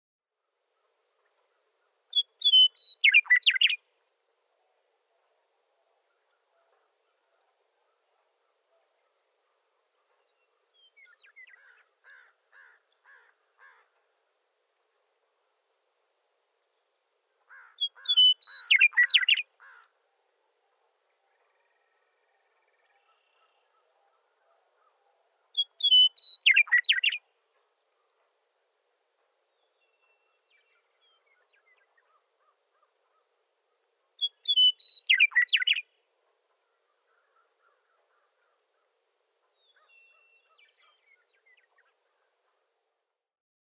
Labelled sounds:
Western Meadowlark (Sturnella neglecta)
- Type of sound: song
- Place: Hayden, Routt, Colorado, United States
- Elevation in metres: 1900
- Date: 2012-04-01 12:17